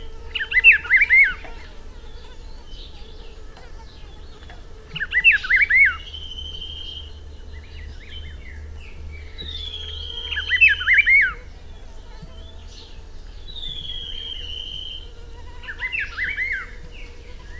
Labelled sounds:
Rufous-browed Peppershrike (Cyclarhis gujanensis)
- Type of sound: song
- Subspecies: yucatanensis
- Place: Chiquilá, Lázaro Cárdenas Municipality, Quintana Roo, Mexico
- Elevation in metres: 0
- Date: 2018-08-04 08:00